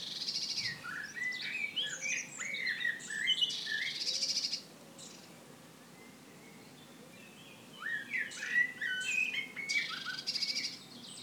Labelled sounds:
Common Blackbird (Turdus merula)
- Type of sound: song